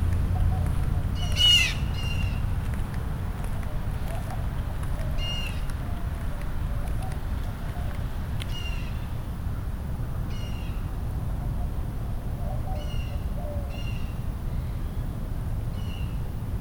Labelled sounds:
Blue Jay (Cyanocitta cristata)
- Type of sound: song